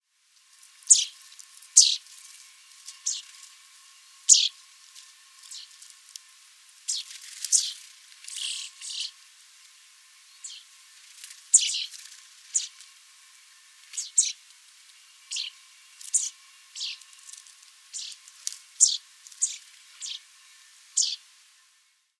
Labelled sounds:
Common Chaffinch (Fringilla coelebs)
- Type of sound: call
- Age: juvenile
- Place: Sør-Fron, Oppland, Norway
- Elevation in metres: 800
- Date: 2017-07-17 08:00
- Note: youngs begging